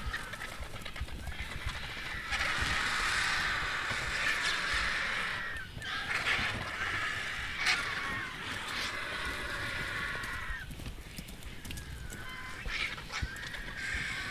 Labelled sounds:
Griffon Vulture (Gyps fulvus)
- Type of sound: call